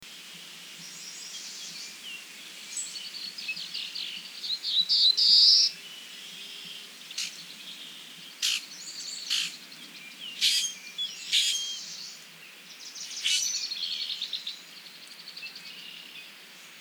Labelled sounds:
Black-throated Blue Warbler (Setophaga caerulescens)
- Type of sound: song
- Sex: male
- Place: Montrose Point Bird Sanctuary, Chicago, Cook County, Illinois, United States
- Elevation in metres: 180
- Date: 2017-05-20 08:16
- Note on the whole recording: "Twitter buzz" at 1:19